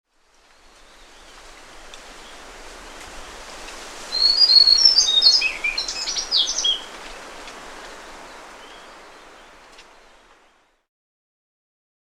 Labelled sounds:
Himalayan Shortwing (Brachypteryx cruralis)
- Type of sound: song
- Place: Mount Fansipan, Vietnam
- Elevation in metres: 2800